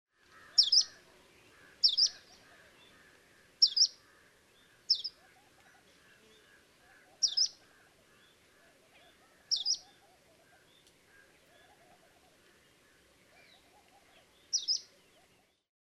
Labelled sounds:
Hume's Leaf Warbler (Phylloscopus humei)
- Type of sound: call
- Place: Keoladeo National Park, Bharatpur, Rajasthan, India
- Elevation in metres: 170
- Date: 2019-02-19 14:00